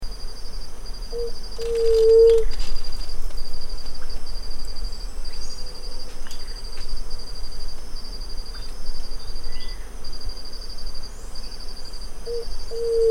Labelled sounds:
White-tipped Dove (Leptotila verreauxi)
- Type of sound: song
- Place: Reserva Ecológica de Guapi Açu (REGUA), RJ, Brazil
- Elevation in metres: 30
- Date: 2014-08-18 09:55
- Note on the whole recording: Extended cut of natural song from bird along Yellow Trail near meter marker 1800, in mid-stature heavy shrubby vegetation